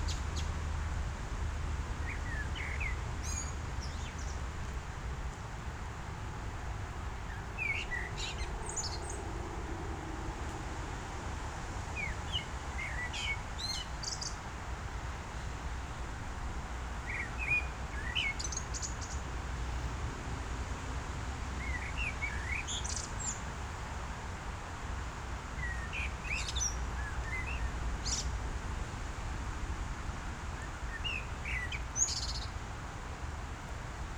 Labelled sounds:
Common Blackbird (Turdus merula)
- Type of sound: song